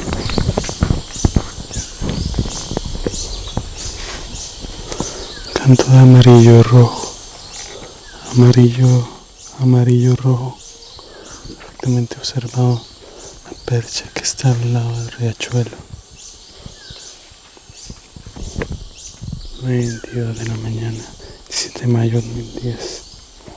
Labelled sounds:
Long-billed Hermit (Phaethornis longirostris)
- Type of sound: song